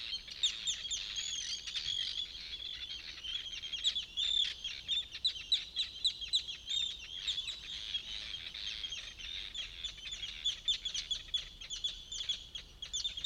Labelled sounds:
Arctic Tern (Sterna paradisaea)